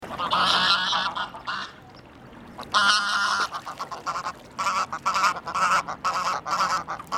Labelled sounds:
Greylag Goose (Anser anser)
- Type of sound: call
- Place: City of Westminster (near London), Greater London, England, United Kingdom
- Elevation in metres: 20
- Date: 2014-03-05 09:30